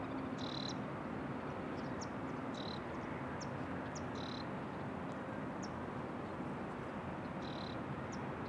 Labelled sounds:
Graceful Prinia (Prinia gracilis)
- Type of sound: call
- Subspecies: hufufae
- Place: Askar Signal Terminus (near Askar), Al-Muḥāfaẓat al-Janūbīyah, Bahrain
- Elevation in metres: 0
- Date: 2022-01-07 12:00